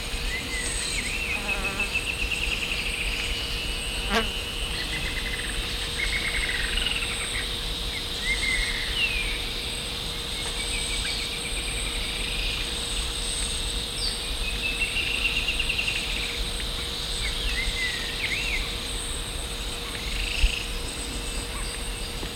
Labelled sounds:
Pygmy Antwren (Myrmotherula brachyura)
- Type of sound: song